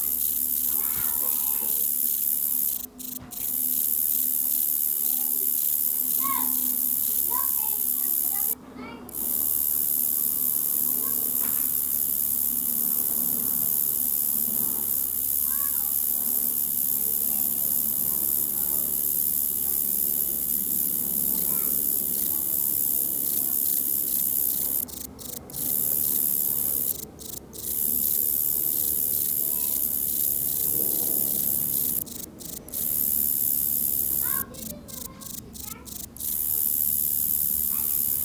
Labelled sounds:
Grey Bush-Cricket (Platycleis albopunctata)
- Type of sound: calling song